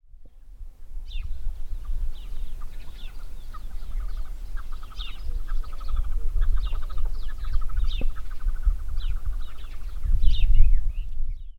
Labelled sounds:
Philby's Partridge (Alectoris philbyi)
- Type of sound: call
- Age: adult
- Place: Wadi Dahna, Saudi Arabia
- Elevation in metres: 2300
- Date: 2022-03-30 07:00
- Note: Distant calls of bird some below us on wadi floor or on slope near floor; not seen. Calling regularly for 30-45 minutes but most calls too faint to record successfully